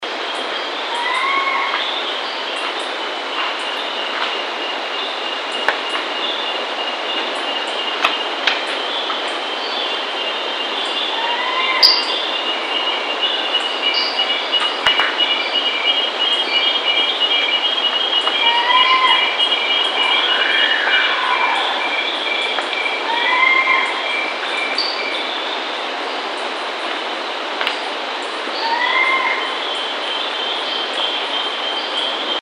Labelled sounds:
Mottled Owl (Strix virgata)
- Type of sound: call
- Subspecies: virgata
- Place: Tandayapa Bird Lodge, Tandayapa Valley, Pichincha, Ecuador
- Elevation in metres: 1960
- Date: 2000-12-09 05:30